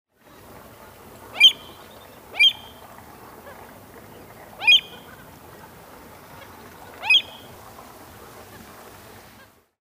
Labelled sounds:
American Avocet (Recurvirostra americana)
- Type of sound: call
- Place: Cheyenne Bottoms, Barton County, Kansas, United States
- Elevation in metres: 550
- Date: 2015-05-24 13:34
- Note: one of several birds feeding in shallow water calls loudly, perhaps in response to my presence